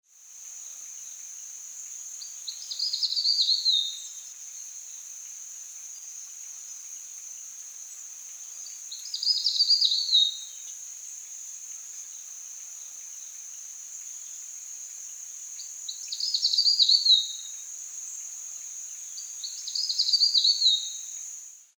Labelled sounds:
Green Crombec (Sylvietta virens)
- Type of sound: song
- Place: Kirimia, Semuliki National Park, Bundibugyo, Western Region, Uganda
- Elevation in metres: 700
- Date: 2015-03-07 09:42
- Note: One individual singing from mid-level. Habitat: primary evergreen forest